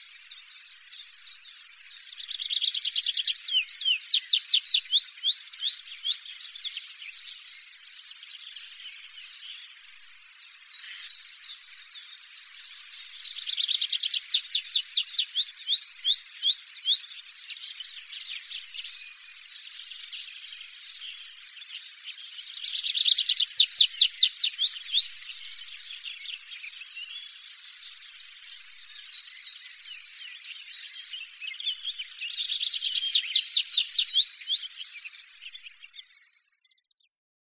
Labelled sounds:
Tree Pipit (Anthus trivialis)
- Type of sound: song